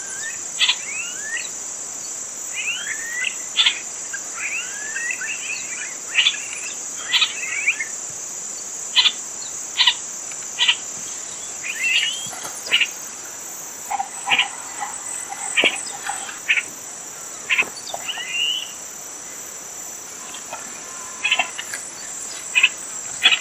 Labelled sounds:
Smooth-billed Ani (Crotophaga ani)
- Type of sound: call
- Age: juvenile
- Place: Reserva do Setor Sítio de Recreio Caraíbas-Goiânia, Goiás, Brazil
- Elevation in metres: 750
- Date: 2020-05-01 16:26